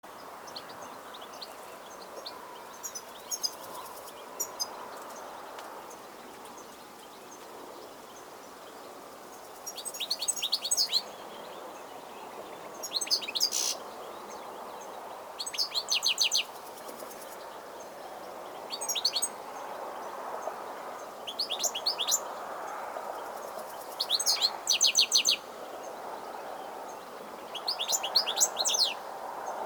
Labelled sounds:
European Goldfinch (Carduelis carduelis)
- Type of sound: song
- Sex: male
- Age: adult
- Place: Razdol'noe, Poretskiy Rayon, Chuvashia Republic, Russian Federation
- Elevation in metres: 130
- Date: 2023-07-08 05:00